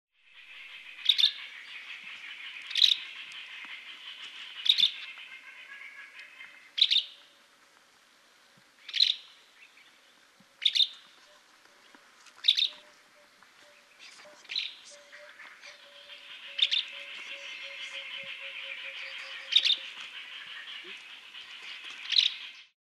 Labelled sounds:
Brown-tailed Rock Chat (Oenanthe scotocerca)
- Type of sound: song
- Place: Sof Omar, Ethiopia
- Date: 2015-12-11 10:00